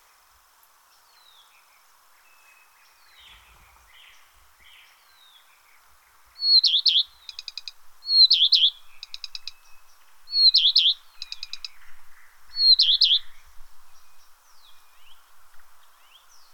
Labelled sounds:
Blyth's Reed Warbler (Acrocephalus dumetorum)